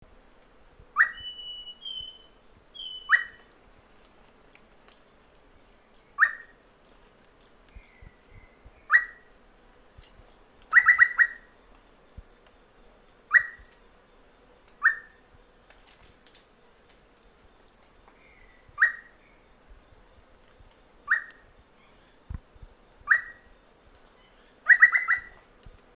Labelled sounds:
Short-tailed Antthrush (Chamaeza campanisona)
- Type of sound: call
- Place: Cerros del Sira, Peru
- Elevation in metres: 1350
- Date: 2010-08-02 07:30
- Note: Part of a longer series